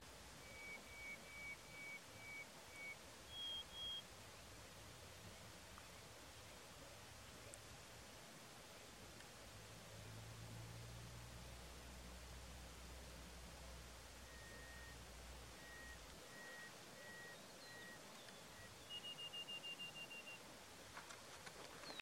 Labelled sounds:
Greater Hoopoe-Lark (Alaemon alaudipes)
- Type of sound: song
- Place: Horimlaa, Riyadh Province, Saudi Arabia
- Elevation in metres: 550
- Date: 2020-02-21 07:00